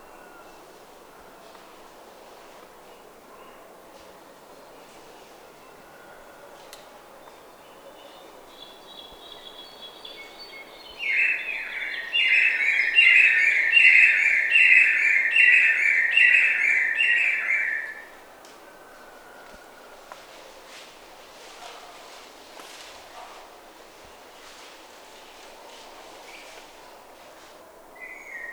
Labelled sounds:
Singing Quail (Dactylortyx thoracicus)
- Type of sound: song